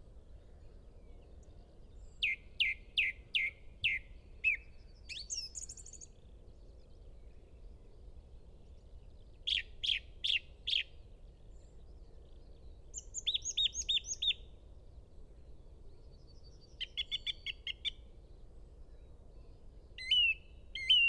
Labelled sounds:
Song Thrush (Turdus philomelos)
- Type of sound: song